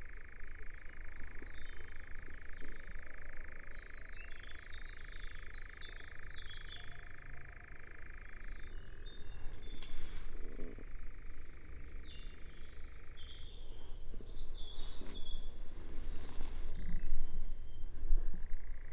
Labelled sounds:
European Nightjar (Caprimulgus europaeus)
- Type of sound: song